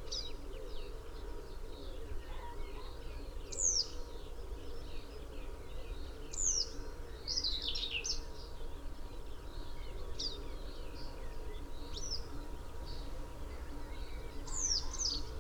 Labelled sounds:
Western Yellow Wagtail (Motacilla flava)
- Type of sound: call